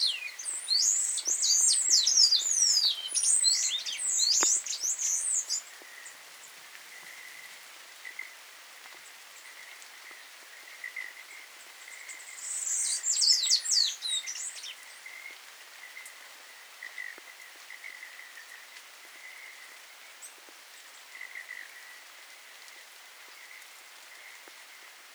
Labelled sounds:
Pale-naped Brushfinch (Atlapetes pallidinucha)
- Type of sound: call